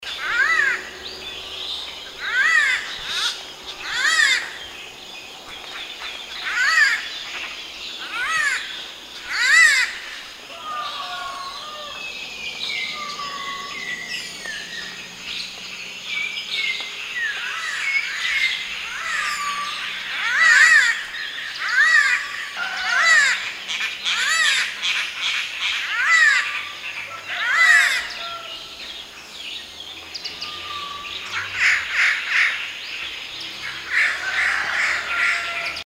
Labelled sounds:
Sickle-billed Vanga (Falculea palliata)
- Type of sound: call, song
- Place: Ankarafantsika National Park, Mahajanga Province, Madagascar
- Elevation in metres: 110
- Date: 2013-12-03 07:00
- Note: Very common around the park entrance